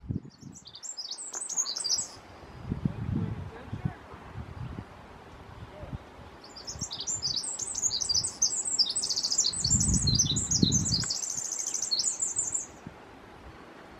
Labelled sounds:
Pacific Wren (Troglodytes pacificus)
- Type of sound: song
- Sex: male, uncertain
- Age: adult
- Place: San Francisco Peninsula (near Pacifica), San Mateo County, California, United States
- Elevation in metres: 50
- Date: 2020-04-08 14:00